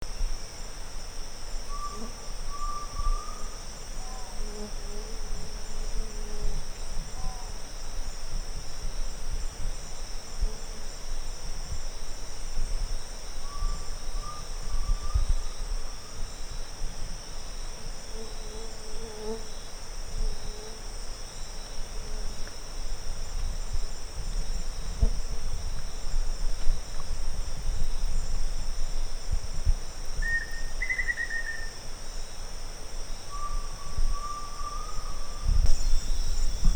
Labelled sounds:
Undulated Tinamou (Crypturellus undulatus)
- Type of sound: song
- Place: Ramal Seringal Cachoeira, Xapuri, Acre, Brazil
- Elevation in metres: 260
- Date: 2013-06-25 06:30